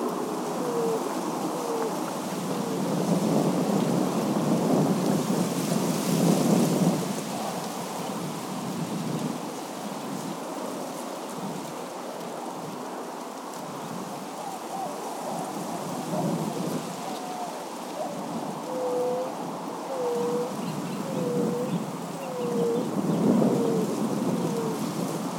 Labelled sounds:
Lesser Roadrunner (Geococcyx velox)
- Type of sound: song